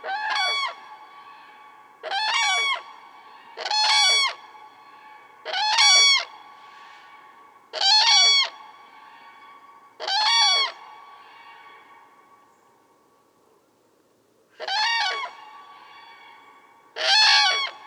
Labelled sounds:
Common Crane (Grus grus)
- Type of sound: call